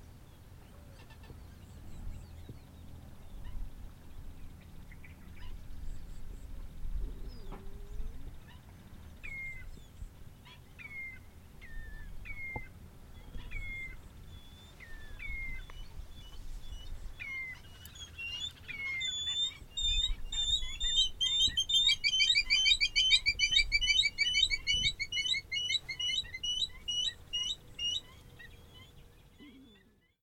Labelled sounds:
Great Stone-curlew (Esacus recurvirostris)
- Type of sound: call